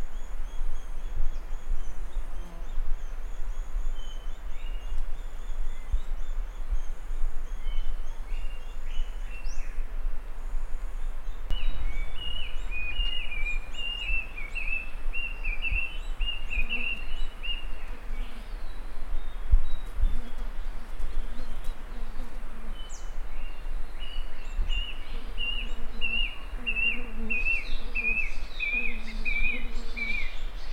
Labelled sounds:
Brush Cuckoo (Cacomantis variolosus)
- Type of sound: song